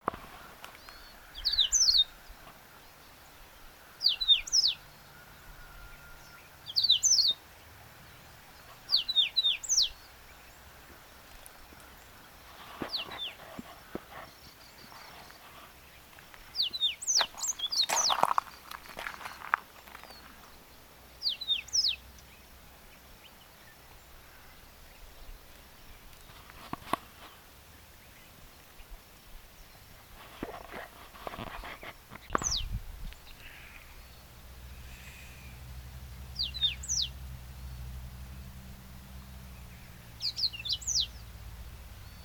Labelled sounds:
Yellow-fronted Canary (Crithagra mozambica)
- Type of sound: song
- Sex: male
- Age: adult
- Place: Mountain Yacht Club, Haenertsburg, Limpopo, South Africa
- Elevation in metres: 1400
- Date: 2022-02-08 10:00